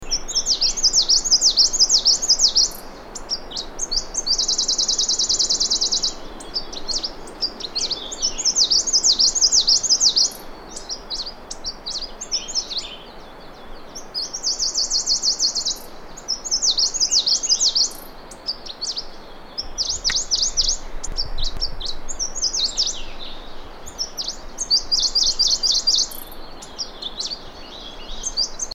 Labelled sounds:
Claudia's Leaf Warbler (Phylloscopus claudiae)
- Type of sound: call, song
- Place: Below Long Lake, Jiuzhaigou National Park, Sichuan, China
- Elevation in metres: 2500
- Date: 2012-05-27 16:00